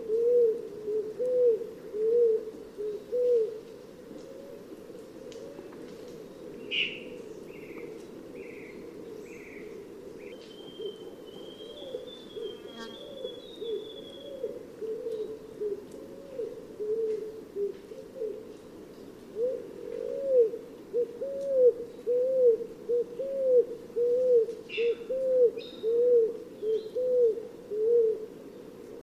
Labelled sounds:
Red-bellied Fruit Dove (Ptilinopus greyi)
- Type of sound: song